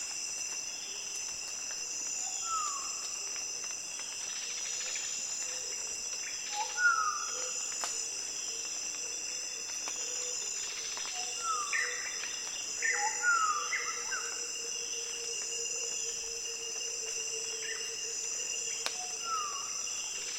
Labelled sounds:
Western Oriole (Oriolus brachyrynchus)
- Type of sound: song